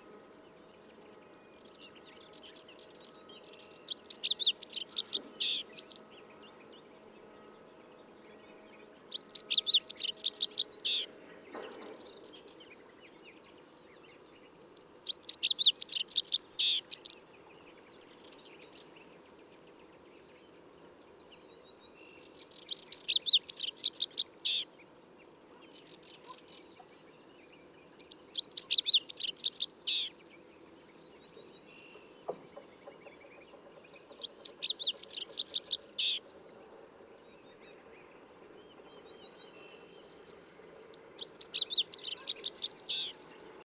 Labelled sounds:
Rock Bunting (Emberiza cia)
- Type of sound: song